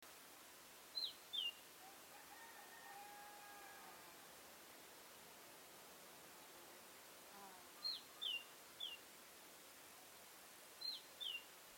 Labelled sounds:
Shining Sunbird (Cinnyris habessinicus)
- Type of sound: call
- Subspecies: kinneari
- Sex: male
- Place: Al Taif, Makkah Province, Saudi Arabia
- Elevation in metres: 1900
- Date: 2020-08-10 09:30